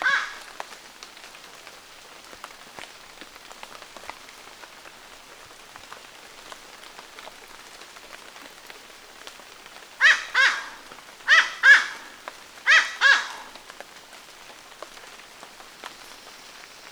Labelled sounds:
White-billed Crow (Corvus woodfordi)
- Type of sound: call